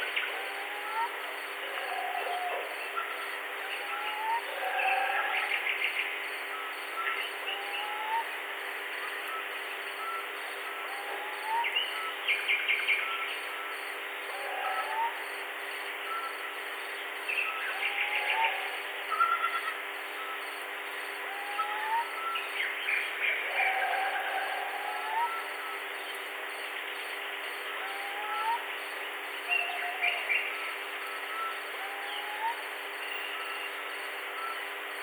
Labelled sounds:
Tawny Owl (Strix aluco)
- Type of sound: song